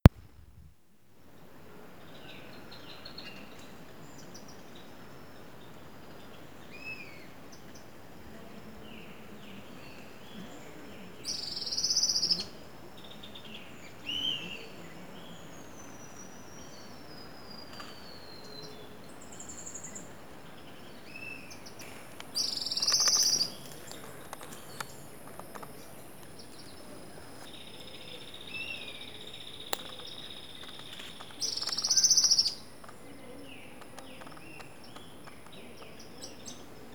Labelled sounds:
Southern Bristle Tyrant (Pogonotriccus eximius)
- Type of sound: song
- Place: PP Cañadon de Profundidad, Argentina
- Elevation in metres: 150
- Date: 2016-09-24 11:30
- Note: Individuo registrado en el sector aledaño al parquizado del área de camping del parque, límite del sector de ambiente de selva paranaense. El individuo se movía a 4 metros de altura con respecto al suelo